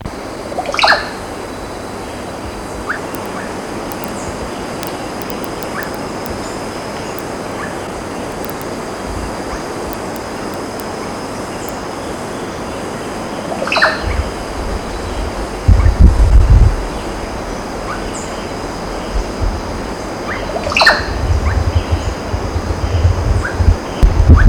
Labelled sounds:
Russet-backed Oropendola (Psarocolius angustifrons)
- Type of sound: call
- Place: San Pedro (i.e. Cock of the Rock Lodge), Manu Road (1500-1700), Peru
- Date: 2001-10-18
- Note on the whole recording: Certainty: 80%. six calls. Habitat: Montane forest (>1000 m asl), Roadside, Secondary growth. Ref: CR01B44.10